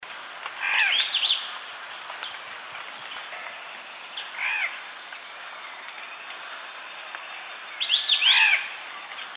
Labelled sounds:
Blue-headed Macaw (Primolius couloni)
- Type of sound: call
- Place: Parque Estadual Chandless, Santa Rosa do Purus, Acre, Brazil
- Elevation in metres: 250
- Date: 2008-08-04 9:37
- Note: DCB 624-9f